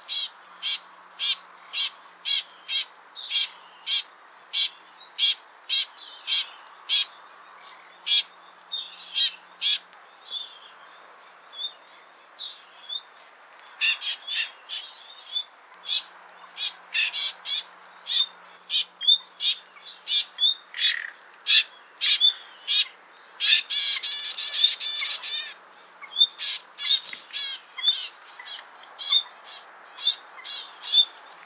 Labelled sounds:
Eurasian Reed Warbler (Acrocephalus scirpaceus)
- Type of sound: begging call